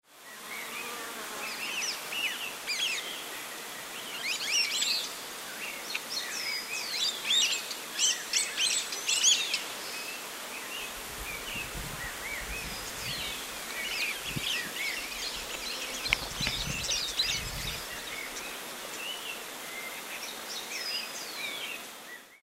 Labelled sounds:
White-collared Swift (Streptoprocne zonaris)
- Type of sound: flight call
- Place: PRN Barbas-Bremen // Circuito Turistico Sur Oriente, Pereira, Risaralda, Colombia
- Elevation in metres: 2000
- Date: 2019-02-12 11:00